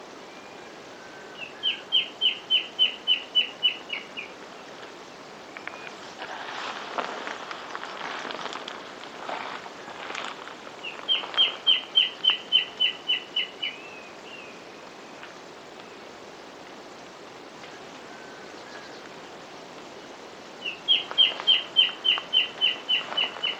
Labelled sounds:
Rufous-breasted Antpitta (Grallaricula leymebambae)
- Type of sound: call, song
- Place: Reserva Geobotánico Pululahua, Pichincha, Ecuador
- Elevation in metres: 1900
- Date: 2012-02-25 8:30
- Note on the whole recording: In bamboo dominated understory. After playback. Seen very well just 2 m away